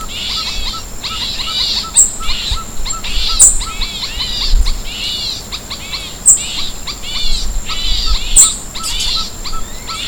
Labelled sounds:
Ferruginous Pygmy Owl (Glaucidium brasilianum)
- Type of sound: song